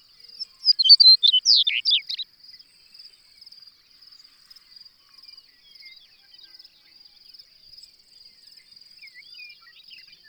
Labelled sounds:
Chestnut-collared Longspur (Calcarius ornatus)
- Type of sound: song